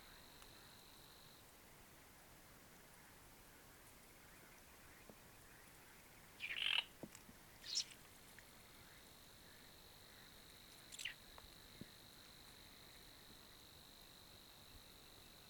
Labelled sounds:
Baillon's Crake (Zapornia pusilla)
- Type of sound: call
- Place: Arrondissement d'Abbeville (near Ponthoile), Somme, Hauts-de-France, France
- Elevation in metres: 0
- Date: 2021-06-26 00:30